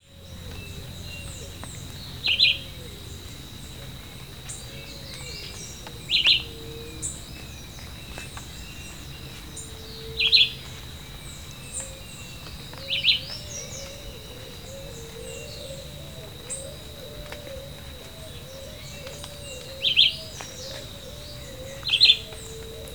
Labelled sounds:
Chivi Vireo (Vireo chivi)
- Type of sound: song
- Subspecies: chivi
- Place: Ferraz, Rio Claro, São Paulo, Brazil
- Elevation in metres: 600
- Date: 2019-09-01 06:31